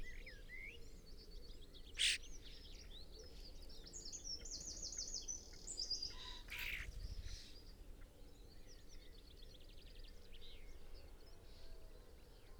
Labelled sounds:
Common Starling (Sturnus vulgaris)
- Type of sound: begging call, call, flight call, wing beats
- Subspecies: vulgaris
- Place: Ryedale District (near Helperthorpe), North Yorkshire, England, United Kingdom
- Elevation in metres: 80
- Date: 2023-05-21 07:18